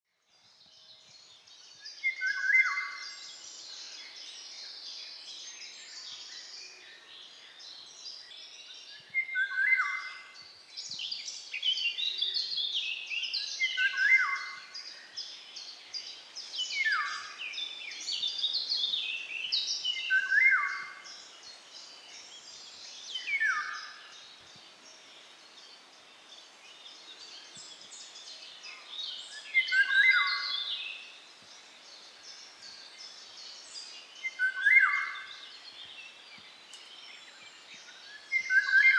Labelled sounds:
Eurasian Golden Oriole (Oriolus oriolus)
- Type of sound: song
- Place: Diepsterbos, Zomerhuisbos, Lauwersmeer, Netherlands
- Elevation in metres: 0
- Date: 2020-05-16 09:25